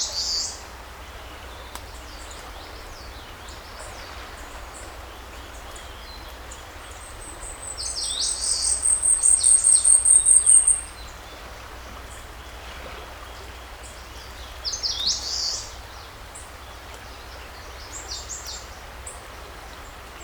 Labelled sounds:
Asian Stubtail (Urosphena squameiceps)
- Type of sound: song